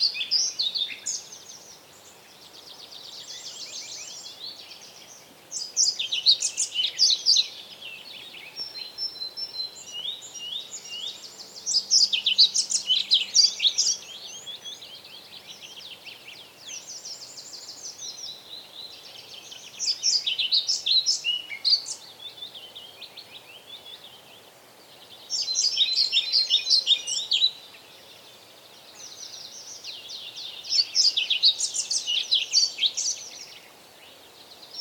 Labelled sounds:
European Pied Flycatcher (Ficedula hypoleuca)
- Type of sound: song